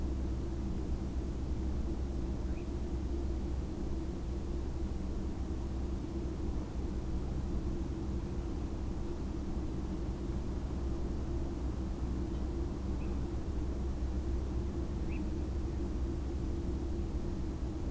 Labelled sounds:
European Nightjar (Caprimulgus europaeus)
- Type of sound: call, nocturnal flight call
- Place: Fléron, Liège, Wallonie, Belgium
- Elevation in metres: 200
- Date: 2023-06-05 03:12